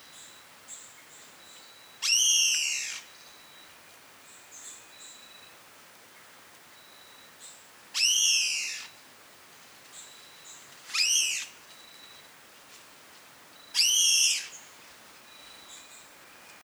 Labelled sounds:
Large-tailed Antshrike (Mackenziaena leachii)
- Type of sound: call